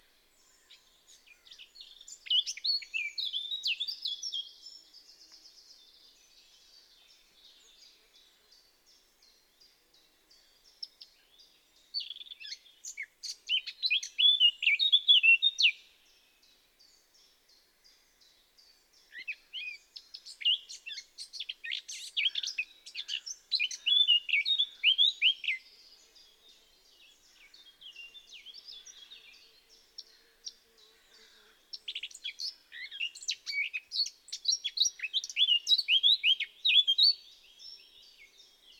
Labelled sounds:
Eurasian Blackcap (Sylvia atricapilla)
- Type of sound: song
- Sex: male
- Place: Hensies, Hainaut, Wallonie, Belgium
- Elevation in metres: 30
- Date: 2020-06-03 11:00
- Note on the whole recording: HP filter 1000Hz -6dB, Telinga Pro 5 + Mixpre 3